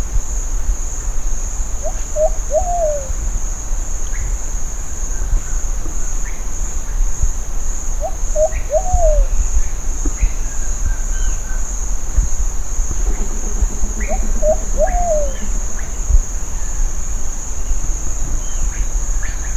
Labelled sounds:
Plumbeous Pigeon (Patagioenas plumbea)
- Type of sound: song